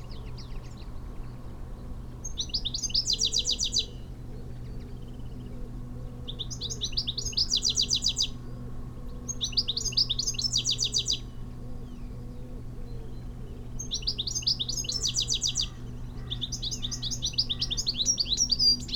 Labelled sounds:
European Goldfinch (Carduelis carduelis)